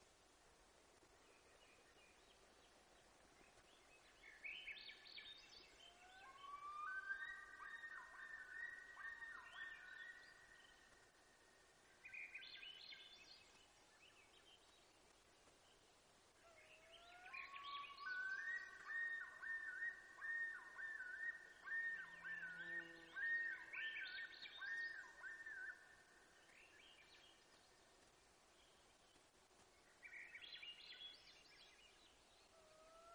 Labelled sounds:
Common Loon (Gavia immer)
- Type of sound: call
- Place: Florence Creek Lake, Alaska, United States
- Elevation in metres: 255
- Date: 2018-06-18